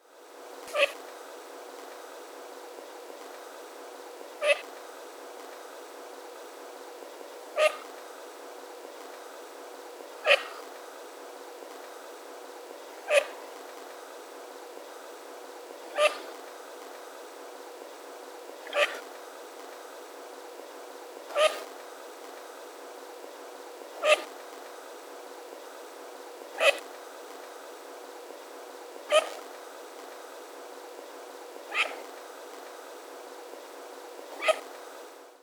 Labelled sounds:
Eurasian Teal (Anas crecca)
- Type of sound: alarm call, call
- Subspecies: crecca
- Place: Brensholmen, Tromsø, Troms, Norway
- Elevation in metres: 10
- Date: 2022-09-29 15:00